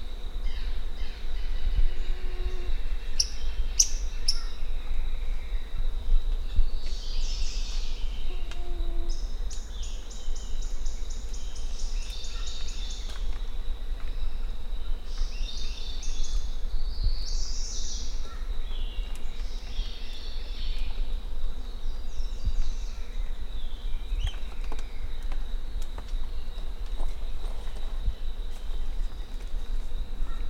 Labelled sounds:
Ochre-breasted Foliage-gleaner (Anabacerthia lichtensteini)
- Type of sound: song